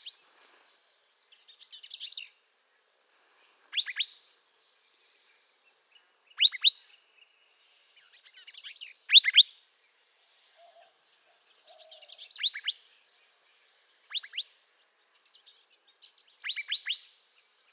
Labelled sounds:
Curve-billed Thrasher (Toxostoma curvirostre)
- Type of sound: call